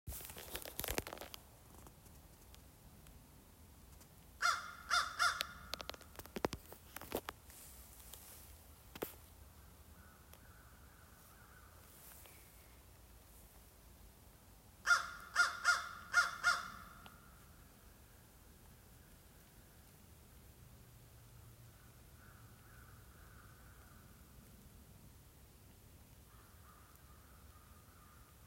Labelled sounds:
American Crow (Corvus brachyrhynchos)
- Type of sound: call
- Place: Greenfield (near Baraboo), Sauk County, Wisconsin, United States
- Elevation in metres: 360
- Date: 2023-12-23 13:00